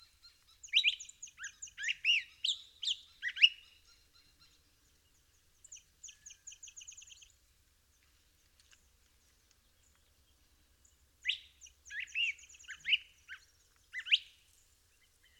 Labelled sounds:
Curve-billed Thrasher (Toxostoma curvirostre)
- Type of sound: song
- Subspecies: maculatum
- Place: Ahome, Sinaloa, Mexico
- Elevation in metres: 50
- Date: 2020-03-14 09:00
- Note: wildtronics mono amplified , DR05 tascam audacity normalized -10 db. aufilter